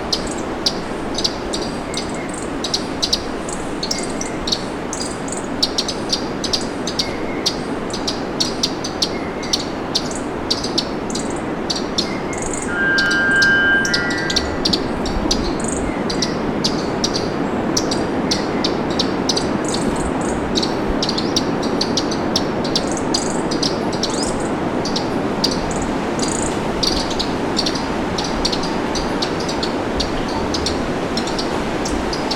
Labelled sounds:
Roraiman Warbler (Myiothlypis roraimae)
- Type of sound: call